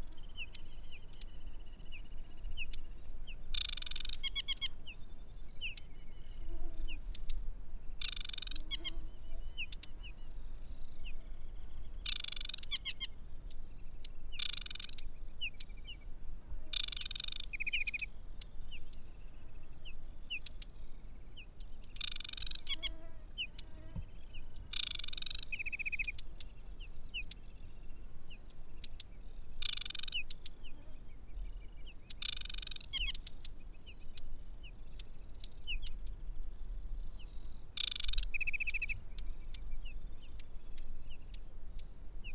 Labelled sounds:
Aquatic Warbler (Acrocephalus paludicola)
- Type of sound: song